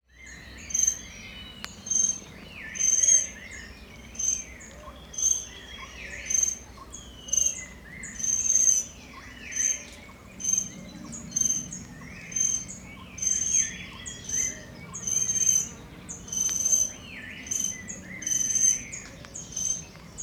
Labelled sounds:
Rufous Sibia (Heterophasia capistrata)
- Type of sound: call
- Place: Shivapuri National Park, Kathmandu, Bagmati Province, Nepal
- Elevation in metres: 2400
- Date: 2023-03-14 09:30